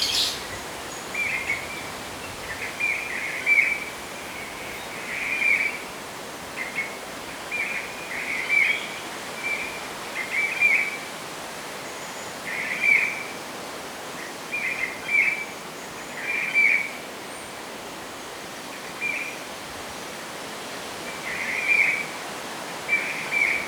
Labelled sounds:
Reunion Bulbul (Hypsipetes borbonicus)
- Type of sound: call